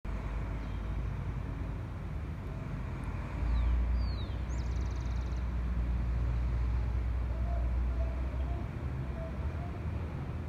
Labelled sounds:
Rufous-collared Sparrow (Zonotrichia capensis)
- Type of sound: song
- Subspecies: costaricensis
- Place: VICENTE ROCAFUERTE Y Oe3 (near Quito), Distrito Metropolitano de Quito, Pichincha, Ecuador
- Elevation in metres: 2800
- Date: 2019-02-15 08:00